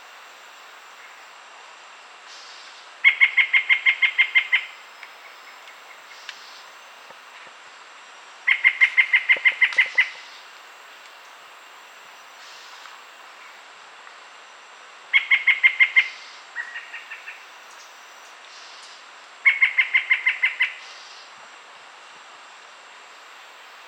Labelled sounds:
Black-hooded Antshrike (Thamnophilus bridgesi)
- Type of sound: song